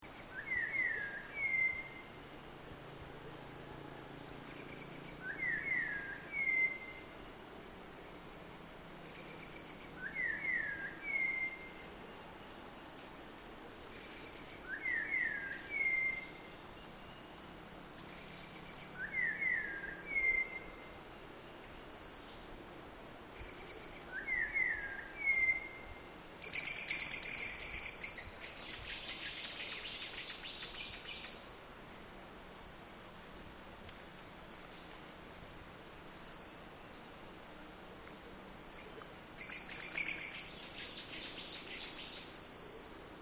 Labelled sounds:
Zamboanga Bulbul (Hypsipetes rufigularis)
- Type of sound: song
- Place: Mindanao; Zamboanga, Intake, Philippines
- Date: 2009-12-08
- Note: Previously published on AVoCet as AV8102. Certainty: 100%. ID determined by: not specifically indicated; recordist normally sees birds recorded and indicates if any question. GPS: estimate. could be calls